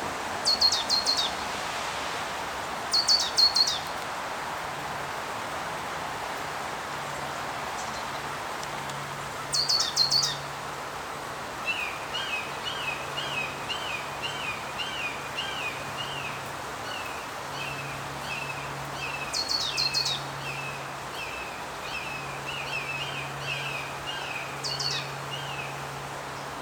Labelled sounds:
Oak Titmouse (Baeolophus inornatus)
- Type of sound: song